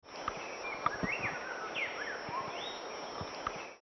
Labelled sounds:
African Hill Babbler (Sylvia abyssinica)
- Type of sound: song
- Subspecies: abyssinica
- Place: Kericho Tea Estates, Kenya
- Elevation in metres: 1765
- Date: 2017-12-01 14:00